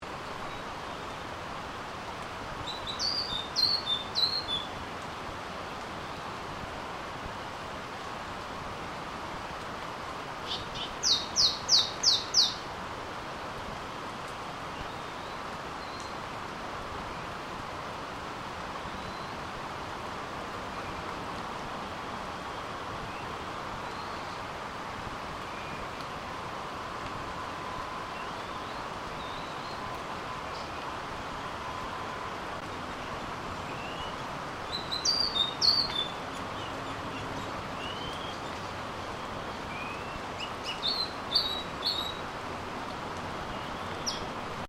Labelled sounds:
Buff-faced Scrubwren (Aethomyias perspicillatus)
- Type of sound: song
- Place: Grasberg, Freeport, Snow Mts, Papua, Indonesia
- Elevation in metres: 1900
- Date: 2000-07-30 06:55